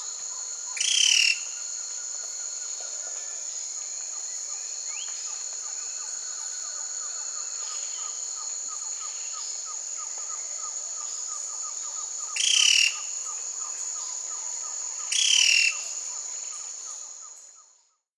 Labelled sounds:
Snethlage's Tody-Tyrant (Hemitriccus minor)
- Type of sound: call, song
- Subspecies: pallens
- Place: Reserva Natural Palmarí, Rio Javarí, AM, Brazil
- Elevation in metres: 80
- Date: 2018-09-16 08:30